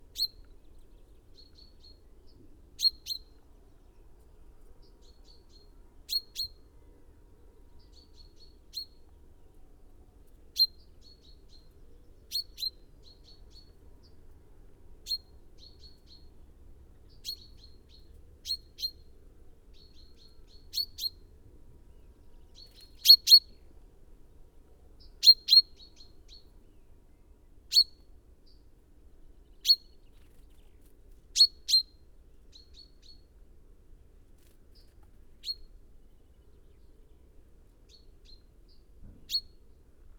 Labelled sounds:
Common Chaffinch (Fringilla coelebs)
- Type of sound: call
- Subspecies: coelebs
- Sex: male
- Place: Great Britain (near Helperthorpe), North Yorkshire, England, United Kingdom
- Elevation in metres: 80
- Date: 2019-03-03 07:34